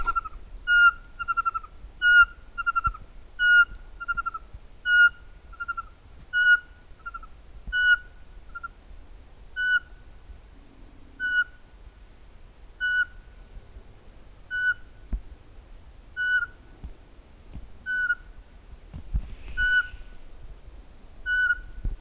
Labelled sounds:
Eurasian Pygmy Owl (Glaucidium passerinum)
- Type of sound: song
- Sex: male
- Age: adult
- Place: Uppsala, Uppsala County, Sweden
- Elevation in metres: 40
- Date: 2022-01-22 09:30
- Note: Recorded with Olympus ls-p4